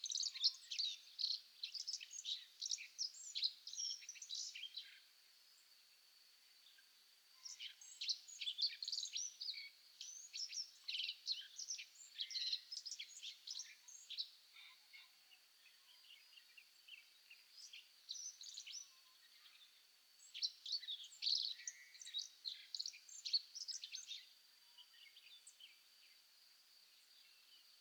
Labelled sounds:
Black-faced Bunting (Emberiza spodocephala)
- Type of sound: subsong